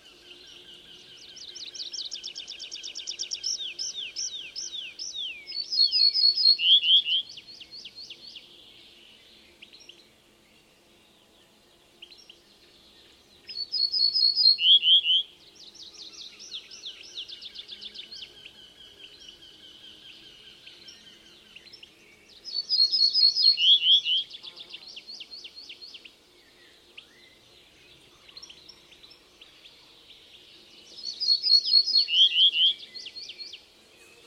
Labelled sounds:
Ortolan Bunting (Emberiza hortulana)
- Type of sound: song